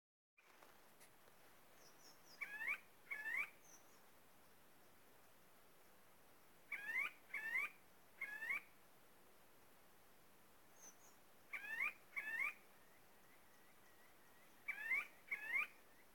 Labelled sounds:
Ruddy Foliage-gleaner (Clibanornis rubiginosus)
- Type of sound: call
- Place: Miramundo, Chalatenango., El Salvador
- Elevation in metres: 2200
- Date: 2015-12-27 07:00